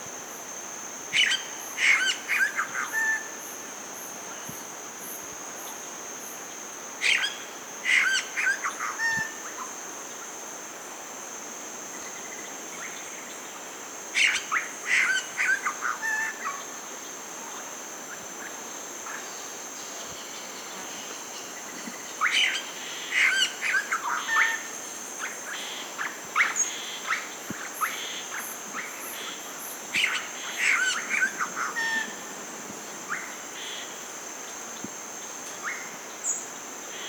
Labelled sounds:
Yellow-rumped Cacique (Cacicus cela)
- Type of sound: song
- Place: Reserva Natural La Isla Escondida, Orito, Putumayo, Colombia
- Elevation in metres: 850
- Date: 2020-12-14 16:30